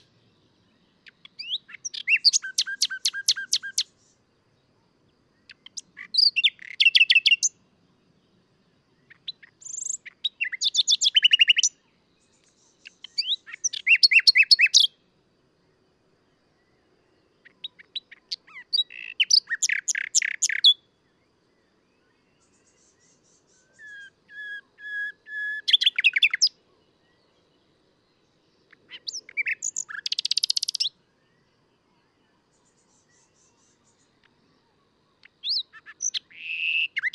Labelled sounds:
Common Nightingale (Luscinia megarhynchos)
- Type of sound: song